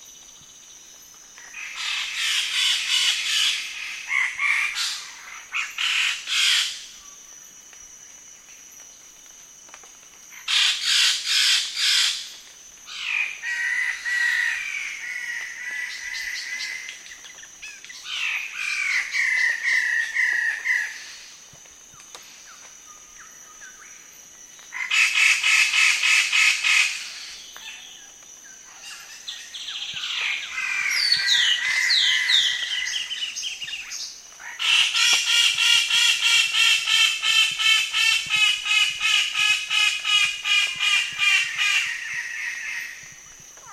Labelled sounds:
Standardwing (Semioptera wallacii)